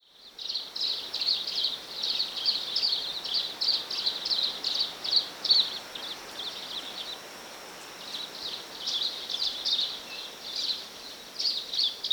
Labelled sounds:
Mauritius Grey White-eye (Zosterops mauritianus)
- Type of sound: call
- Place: Alexandra Falls Car Park, Black River Gorges National Park, Savanne District, Mauritius
- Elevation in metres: 650
- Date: 2017-10-04 18:05